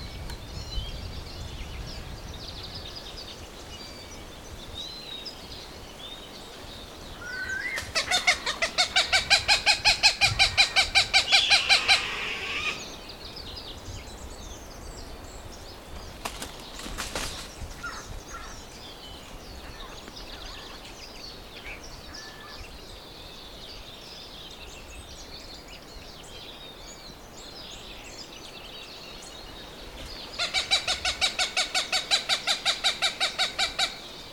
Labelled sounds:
Cooper's Hawk (Accipiter cooperii)
- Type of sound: call